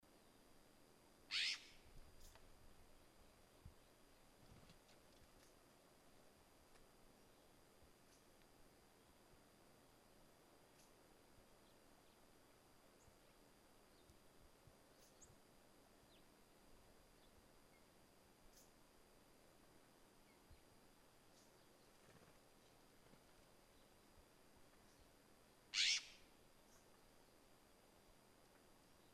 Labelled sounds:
California Scrub Jay (Aphelocoma californica)
- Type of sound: call
- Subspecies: obscura
- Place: Los Manzanos, Sierra San Pedro Martir, Baja California, Mexico
- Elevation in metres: 1700
- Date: 2010-09-24